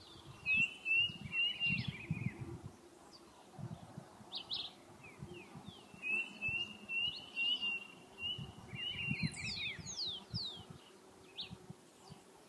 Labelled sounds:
Striped Cuckoo (Tapera naevia)
- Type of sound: song
- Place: Estação Ecológica Mata Preta, Abelardo Luz, Santa Catarina, Brazil
- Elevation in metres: 950
- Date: 2015-12-18 10:00